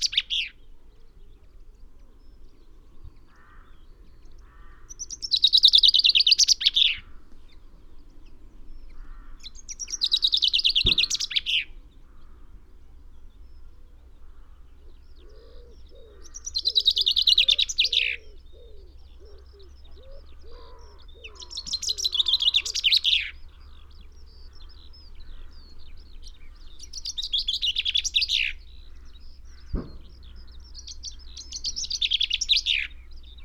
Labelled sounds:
Common Chaffinch (Fringilla coelebs)
- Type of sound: song